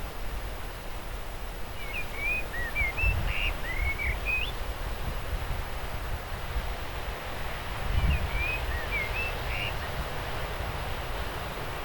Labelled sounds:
Common Blackbird (Turdus merula)
- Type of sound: song